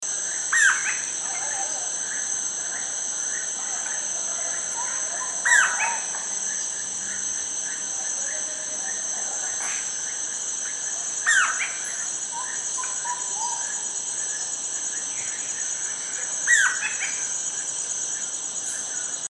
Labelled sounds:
Chestnut-colored Woodpecker (Celeus castaneus)
- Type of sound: call
- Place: La Selva biological station, Heredia, Costa Rica
- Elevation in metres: 60
- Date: 2019-02-01